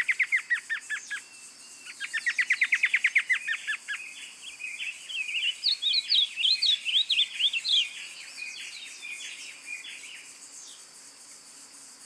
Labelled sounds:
Large-billed Antwren (Herpsilochmus longirostris)
- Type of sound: song